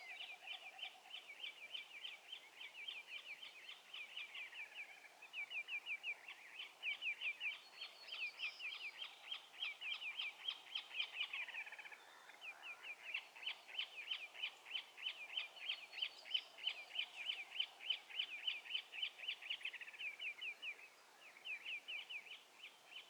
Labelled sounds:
Semipalmated Plover (Charadrius semipalmatus)